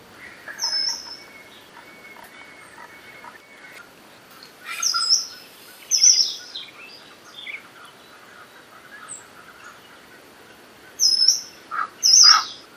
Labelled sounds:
Ochre-lored Flatbill (Tolmomyias flaviventris)
- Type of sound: song
- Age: adult
- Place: Maceió, Maceió, State of Alagoas, Brazil
- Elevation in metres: 60
- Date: 2022-01-08 5:34